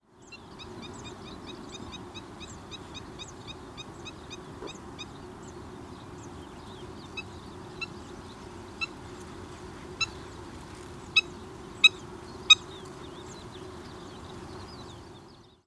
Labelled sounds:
Black-winged Stilt (Himantopus himantopus)
- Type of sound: flight call
- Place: Villeneuve-lès-Maguelone, Hérault, Occitanie, France
- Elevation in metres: 0
- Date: 2020-06-11 08:00